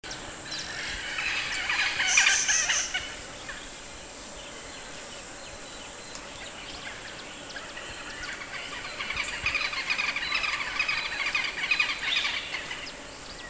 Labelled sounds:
Black-headed Woodpecker (Picus erythropygius)
- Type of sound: call
- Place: Mae Ping National Park, Li District, Lamphun, Thailand
- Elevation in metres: 550
- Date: 2014-03-09 07:45